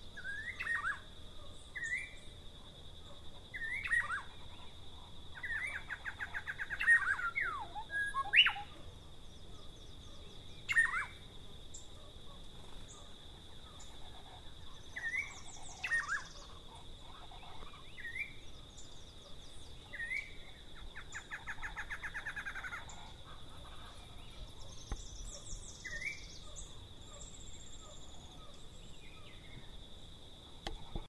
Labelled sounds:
Rosy Thrush-tanager (Rhodinocichla rosea)